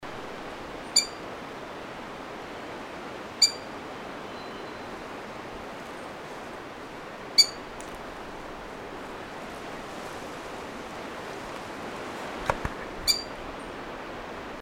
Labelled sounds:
Black-thighed Grosbeak (Pheucticus tibialis)
- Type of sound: call
- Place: Cerro Colorado, Comarca Ngobe-Bugle (formerly Chiriqui province), Panama
- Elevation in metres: 1650
- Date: 2012-01-23